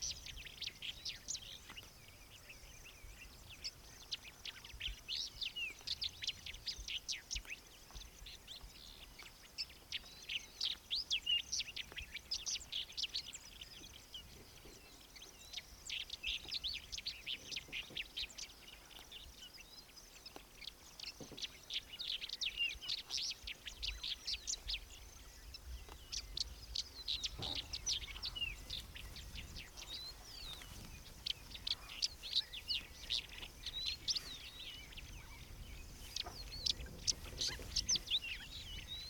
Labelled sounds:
White-tailed Lark (Mirafra albicauda)
- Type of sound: song